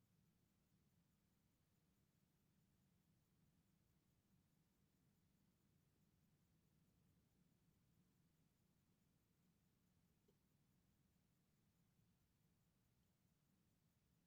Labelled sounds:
Pholidoptera littoralis
- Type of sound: calling song